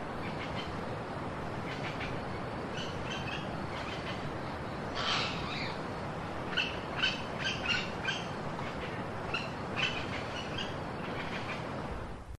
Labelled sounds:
Scaly-naped Amazon (Amazona mercenarius)
- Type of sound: call